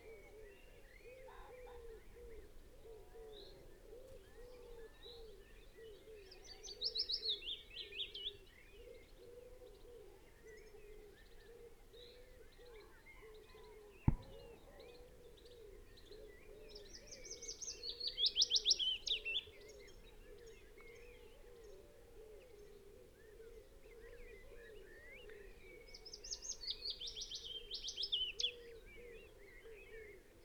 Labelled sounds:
Willow Warbler (Phylloscopus trochilus)
- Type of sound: song